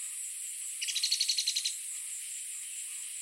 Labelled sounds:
Streaked Wren-Babbler (Gypsophila brevicaudata)
- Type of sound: call
- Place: Mae Wong, Kumpangpet, Thailand
- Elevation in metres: 1300
- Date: 2015-02-14 08:00